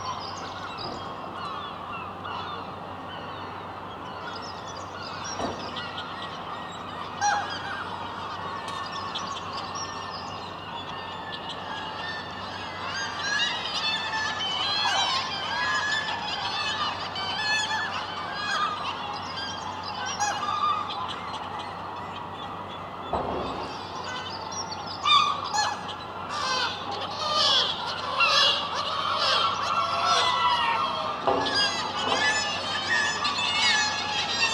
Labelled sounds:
Black-legged Kittiwake (Rissa tridactyla)